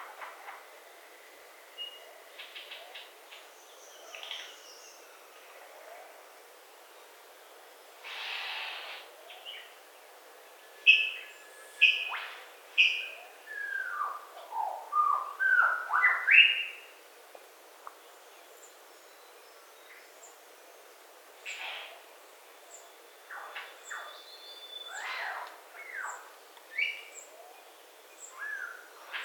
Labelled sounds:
Albert's Lyrebird (Menura alberti)
- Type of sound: song